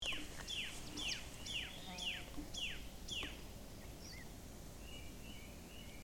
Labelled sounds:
Black-backed Puffback (Dryoscopus cubla)
- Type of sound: call
- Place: Tent with a view' lodge, Saadani, Tanzania
- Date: 2008-01-06